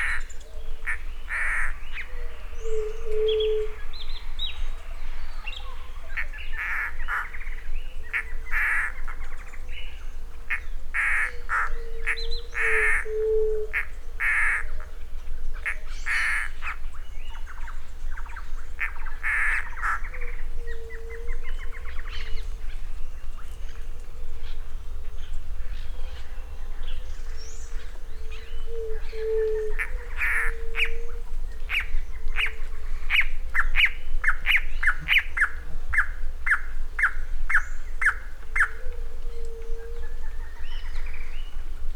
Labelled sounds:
Mato Grosso Antbird (Cercomacra melanaria)
- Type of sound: song